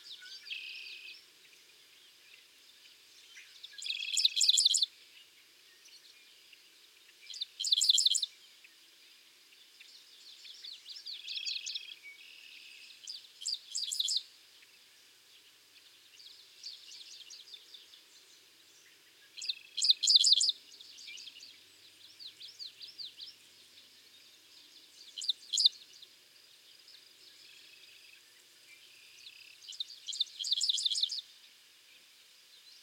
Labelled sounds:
Dickcissel (Spiza americana)
- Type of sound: song